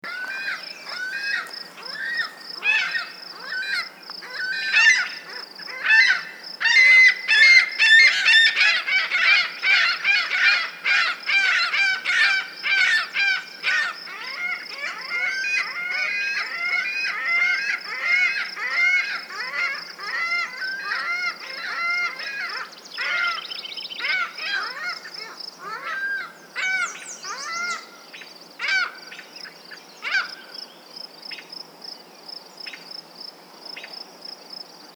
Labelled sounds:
Ring-billed Gull (Larus delawarensis)
- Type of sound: call
- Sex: female, male
- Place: Downstream Recreation Area, Fort Peck, Valley County, Montana, United States
- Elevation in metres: 600
- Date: 2017-05-30 18:16
- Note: Calls from a displaying pair